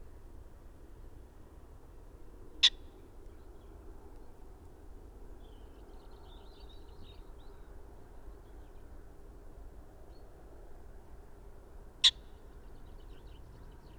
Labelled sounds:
Common Pheasant (Phasianus colchicus)
- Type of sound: call
- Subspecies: colchicus
- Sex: male
- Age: adult
- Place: Ryedale District (near Helperthorpe), North Yorkshire, England, United Kingdom
- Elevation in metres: 80
- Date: 2023-02-06 07:00